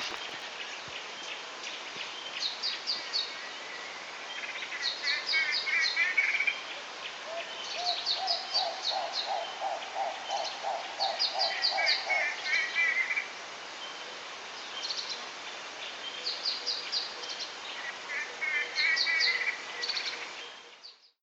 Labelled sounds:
Lowland Tiny Greenbul (Phyllastrephus debilis)